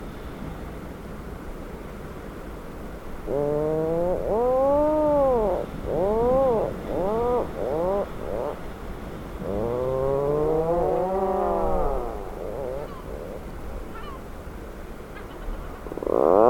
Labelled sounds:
Atlantic Puffin (Fratercula arctica)
- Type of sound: call
- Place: Skellig Michael, County Kerry, Ireland
- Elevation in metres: 100
- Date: 2021-07-27 22:00